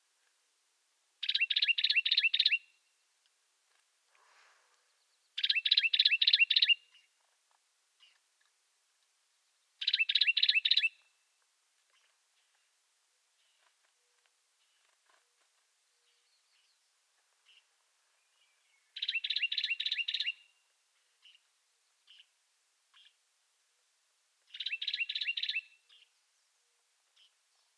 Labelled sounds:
Juniper Titmouse (Baeolophus ridgwayi)